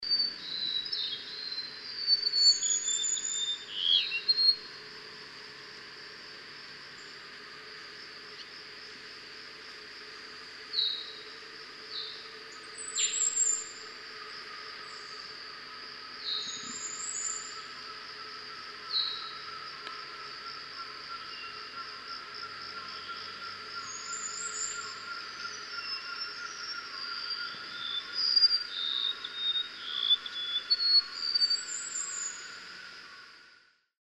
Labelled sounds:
Golden-bellied Gerygone (Gerygone sulphurea)
- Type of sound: song
- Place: Area around Rafflesia Centre, Crocker Range, Sabah, Borneo, Malaysia
- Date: 2017-02-02 08:00